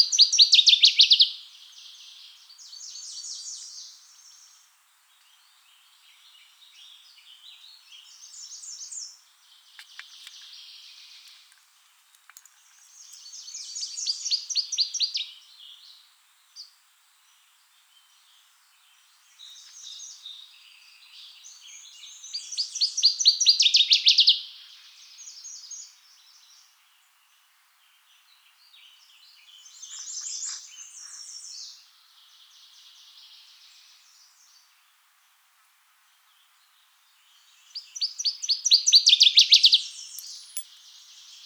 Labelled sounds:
Northern Waterthrush (Parkesia noveboracensis)
- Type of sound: song